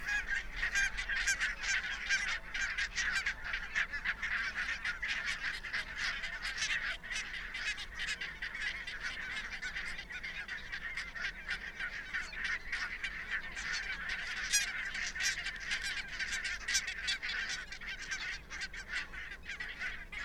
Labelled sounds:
Barnacle Goose (Branta leucopsis)
- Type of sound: call, flight call
- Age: adult
- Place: Ruthwell, Dumfries and Galloway, Scotland, United Kingdom
- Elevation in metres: 10
- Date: 2022-02-02 15:57